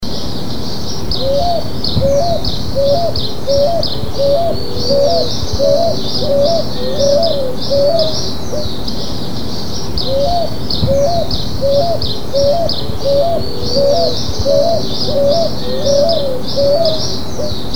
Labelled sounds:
Picui Ground Dove (Columbina picui)
- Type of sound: song
- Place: Los Cardales-Buenos Aires-Argentina, Argentina
- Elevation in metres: 40
- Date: 2010-01-03 6:00